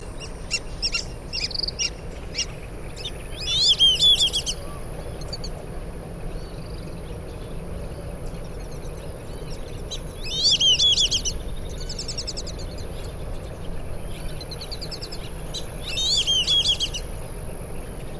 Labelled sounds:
Black-bellied Whistling Duck (Dendrocygna autumnalis)
- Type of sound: flight call, song
- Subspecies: fulgens
- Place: flamingos golf club, bucerias, Nayarit, Mexico
- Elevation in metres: 10
- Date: 2016-09-01 19:30
- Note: wildtronics mono amplified DR05 monopod two bird coming flying and landing